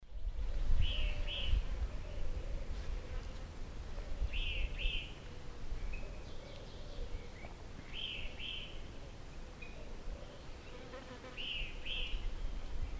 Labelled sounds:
Mangrove Vireo (Vireo pallens)
- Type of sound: song
- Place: Marble Hill Farms, Jose Santos Guardiola, Bay Islands (Roatán), Honduras
- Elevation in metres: 20
- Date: 2014-06-07 05:30